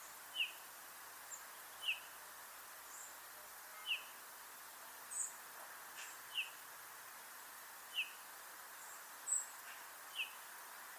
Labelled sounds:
Eurasian Bullfinch (Pyrrhula pyrrhula)
- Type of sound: call